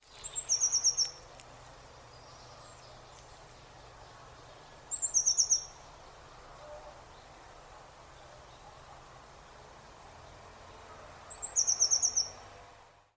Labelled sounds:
Eurasian Blue Tit (Cyanistes caeruleus)
- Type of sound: song
- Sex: male
- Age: adult
- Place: Barco, Guimarães, Braga, Portugal
- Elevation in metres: 140
- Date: 2023-02-26 10:39